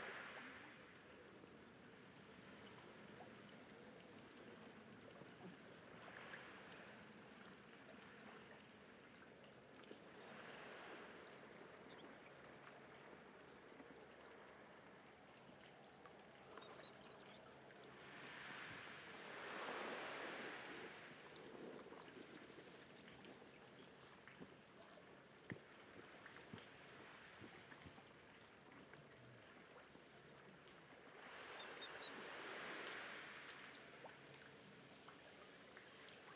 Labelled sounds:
Black Guillemot (Cepphus grylle)